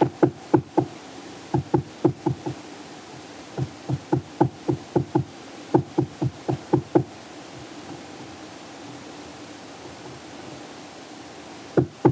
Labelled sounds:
Black Woodpecker (Dryocopus martius)
- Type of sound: drumming